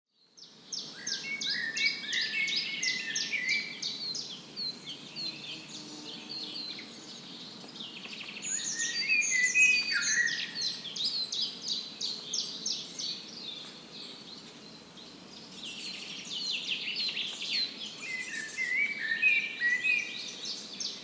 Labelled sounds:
Common Blackbird (Turdus merula)
- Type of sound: song
- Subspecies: aterrimus
- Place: Darkesh, Maneh Va Samalqan, North Khorasan Province, Iran
- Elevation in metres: 1800
- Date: 2022-04-30 10:10